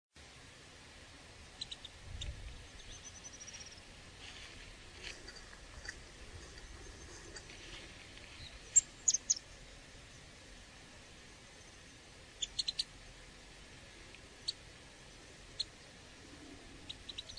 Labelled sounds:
White-bellied Tyrannulet (Serpophaga munda)
- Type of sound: call, song
- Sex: female, male
- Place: Quebrada San Lorenzo, Capital, Salta, Argentina
- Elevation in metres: 1500
- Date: 1998-07-26 07:30
- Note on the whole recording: Songs and calls of a pair of flycatchers, perched low in the undergrowth or in lower branches of native trees. Both were grey-bellied